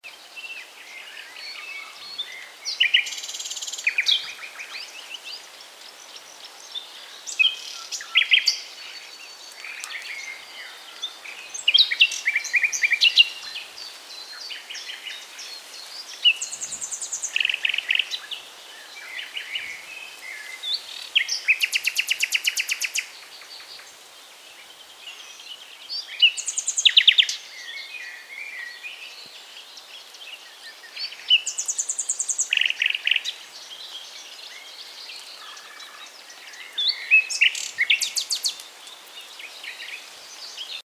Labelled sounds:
Common Nightingale (Luscinia megarhynchos)
- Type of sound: song
- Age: adult
- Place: Way N of "Schwedter Querfahrt" from Lock to Oder, Germany
- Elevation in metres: 0
- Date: 2021-05-16 09:52